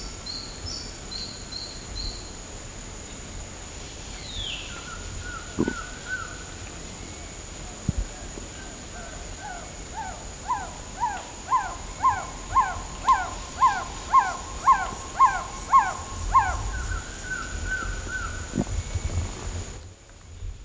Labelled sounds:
Black-tailed Trogon (Trogon melanurus)
- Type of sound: call